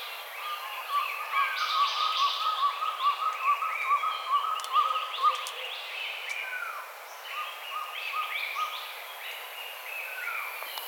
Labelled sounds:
Bar-tailed Trogon (Apaloderma vittatum)
- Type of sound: song